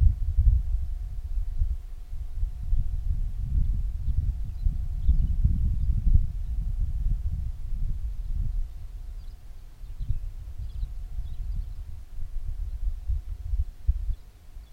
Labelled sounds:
Thick-billed Longspur (Rhynchophanes mccownii)
- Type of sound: song